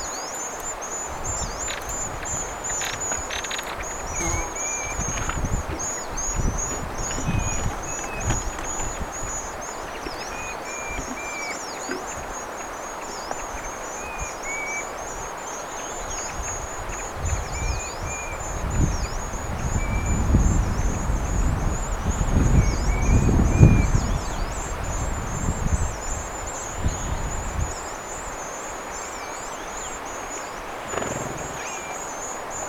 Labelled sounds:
Siberian Nuthatch (Sitta arctica)